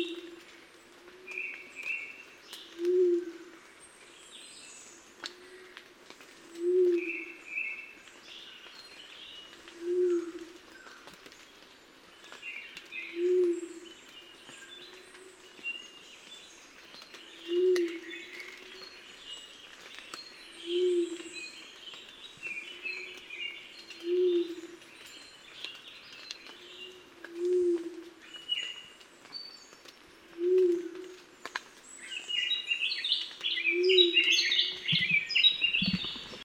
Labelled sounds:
White-faced Quail-Dove (Zentrygon albifacies)
- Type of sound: song